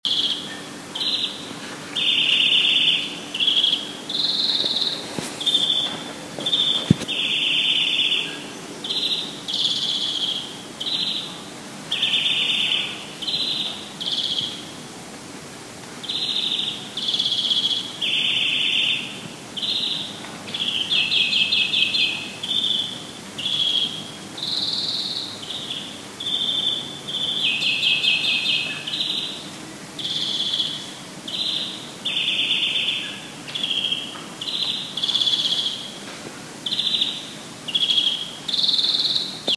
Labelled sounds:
European Greenfinch (Chloris chloris)
- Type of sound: call, song
- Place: Köln, Köln, Nordrhein-Westfalen, Germany
- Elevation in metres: 50
- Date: 2017-07-23 05:30
- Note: most likely a green finch high up in a tree in a backyard